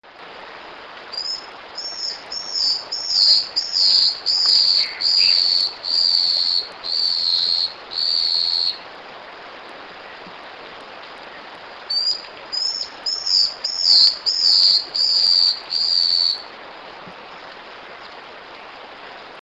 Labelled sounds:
Scaled Antbird (Drymophila squamata)
- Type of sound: song
- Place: Curucutu Nucleus, State Park of the Serra do Mar -City: Itanhaém, São Paulo State, Brazil
- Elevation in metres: 200
- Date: 2009-01-04 07:20
- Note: In response of playback